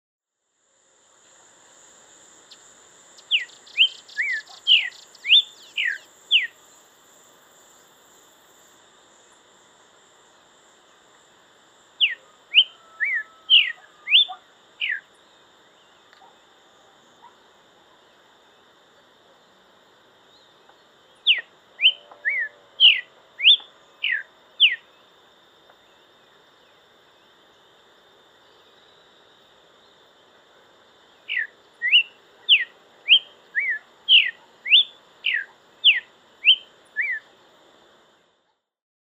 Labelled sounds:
Streaked Saltator (Saltator striatipectus)
- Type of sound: song
- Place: Posada Turistica Kenisha, Martinica parte baja, Ibagué, Tolima, Colombia
- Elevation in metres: 1200
- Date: 2017-06-13 16:35
- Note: Canto versión larga. Grabación hecha en el marco del Proyecto "Estudio técnico y participativo de la biodiversidad aviar del municipio de Ibagué – Tolima, como estrategia para la consolidación del ecoturismo de aves, la conservación de sus hábitats y el desarrollo de procesos de educación ambiental" Universidad de Ibagué - Rednatur - Colciencias